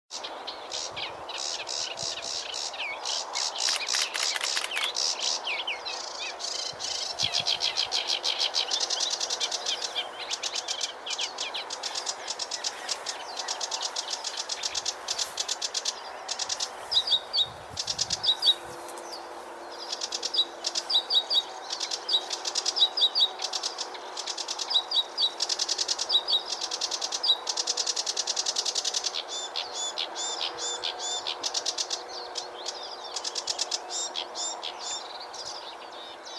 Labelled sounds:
Sedge Warbler (Acrocephalus schoenobaenus)
- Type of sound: song
- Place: Ribe, Esbjerg Municipality, Region Syddanmark, Denmark
- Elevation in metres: 0
- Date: 2011-05-12